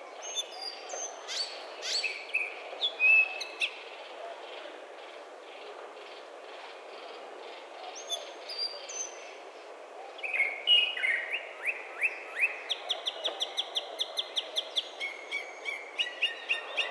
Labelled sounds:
Chinese Blackbird (Turdus mandarinus)